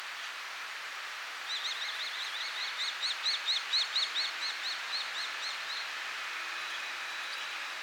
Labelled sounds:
Common Kestrel (Falco tinnunculus)
- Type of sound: flight call
- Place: Plaça Vila VNG - Catalunya, Spain
- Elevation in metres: 20
- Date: 2021-09-27 07:25